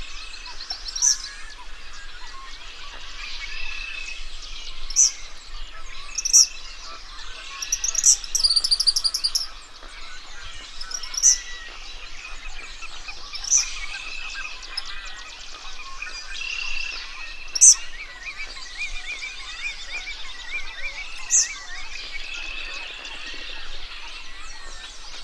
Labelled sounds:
Eastern Kingbird (Tyrannus tyrannus)